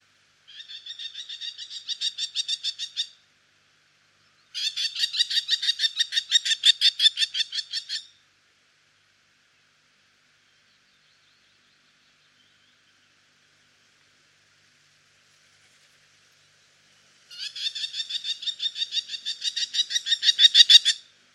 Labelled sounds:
Merlin (Falco columbarius)
- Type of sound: alarm call, flight call
- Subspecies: aesalon
- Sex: female
- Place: Mjelde, Tromsø, Norway
- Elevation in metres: 15
- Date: 2013-06-09 06:30